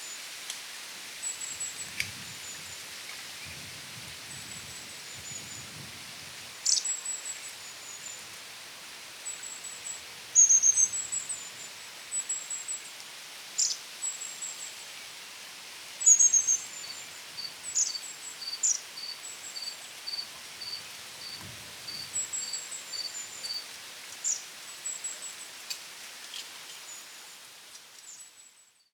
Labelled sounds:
Long-tailed Tit (Aegithalos caudatus)